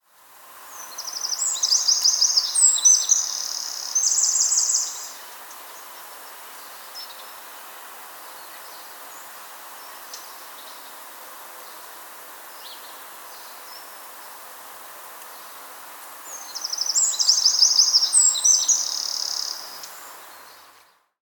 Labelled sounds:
Eurasian Wren (Troglodytes troglodytes)
- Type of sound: song
- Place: Área urbana de Santo Tirso, Porto, Portugal
- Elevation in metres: 70
- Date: 2022-03-17 09:32